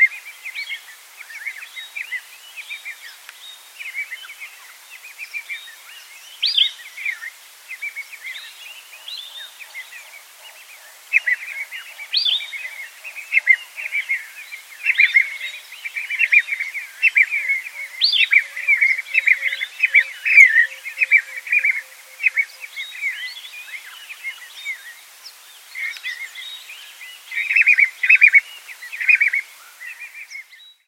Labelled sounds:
Red-faced Mousebird (Urocolius indicus)